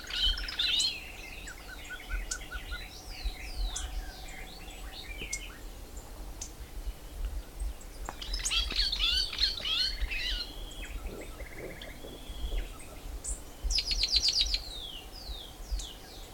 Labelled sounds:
Scarlet-bellied Mountain Tanager (Anisognathus igniventris)